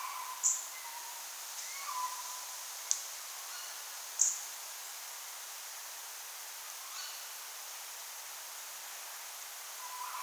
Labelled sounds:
Tawny Owl (Strix aluco)
- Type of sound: duet